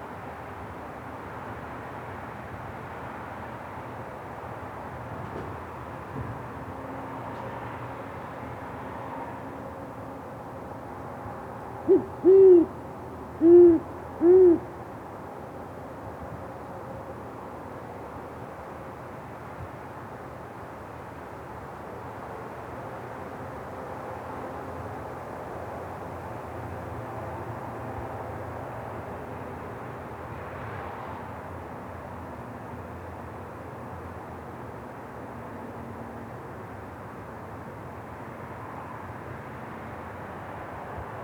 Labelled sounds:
Great Horned Owl (Bubo virginianus)
- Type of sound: song